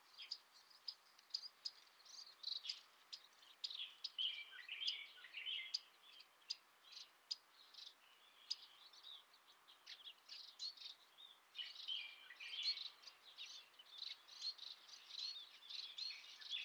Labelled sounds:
White-rumped Munia (Lonchura striata)
- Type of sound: call